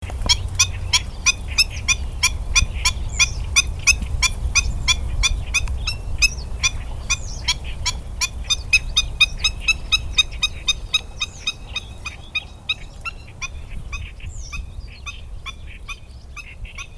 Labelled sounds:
Black-winged Stilt (Himantopus himantopus)
- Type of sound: alarm call
- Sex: female
- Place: Karaulbazar District, Bukhara Province, Uzbekistan
- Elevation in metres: 220
- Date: 2014-05-08 06:30